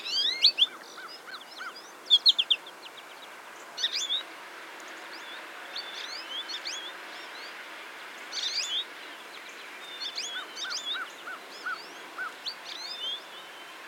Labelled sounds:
American Goldfinch (Spinus tristis)
- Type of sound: call